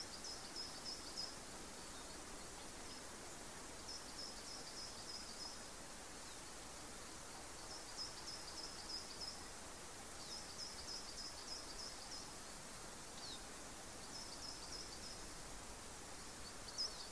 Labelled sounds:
Coal Tit (Periparus ater)